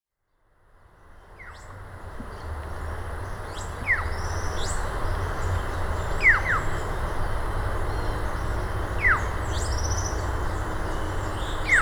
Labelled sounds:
Black-chested Jay (Cyanocorax affinis)
- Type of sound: call
- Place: Parque Nacional del Arroz (La Guaira)Estación Ferrocarril Caldas Viejo, Alvarado, Tolima, Colombia
- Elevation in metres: 400
- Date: 2020-01-10 13:41